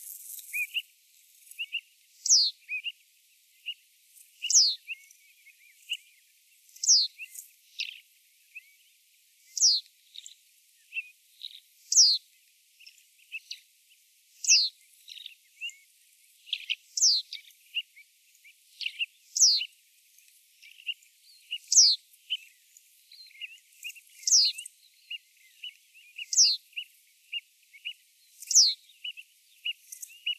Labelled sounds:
Pallas's Reed Bunting (Emberiza pallasi)
- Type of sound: call